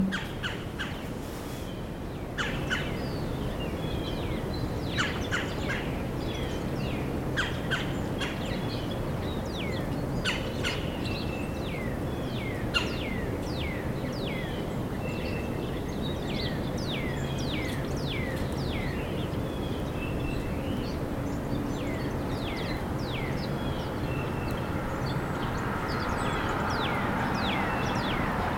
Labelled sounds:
Blue Jay (Cyanocitta cristata)
- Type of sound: call
- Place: Rahway, Union County, New Jersey, United States
- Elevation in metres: 10
- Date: 2021-02-15 08:00
- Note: Suburban